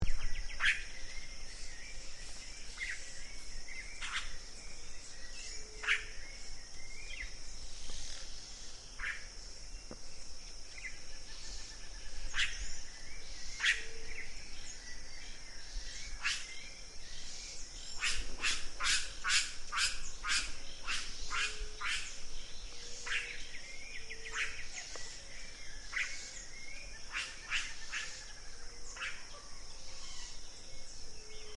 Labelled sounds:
Red-rumped Cacique (Cacicus haemorrhous)
- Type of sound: call, song
- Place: Reserva Ecológica de Guapi Açu (REGUA), RJ, Brazil
- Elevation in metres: 30
- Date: 2011-11-12 07:27
- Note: Mixed vocalizations. At the wetland pond near the volunteer dorms and lodge